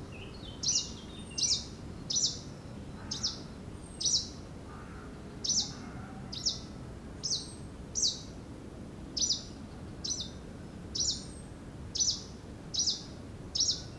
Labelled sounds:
Greenish Warbler (Phylloscopus trochiloides)
- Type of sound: call